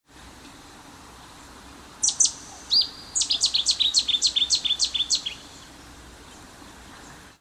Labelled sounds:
Cetti's Warbler (Cettia cetti)
- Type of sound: song
- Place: Sítio de Cabanas, São Vicente, Braga, Braga, Portugal
- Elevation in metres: 150
- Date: 2019-05-17 11:24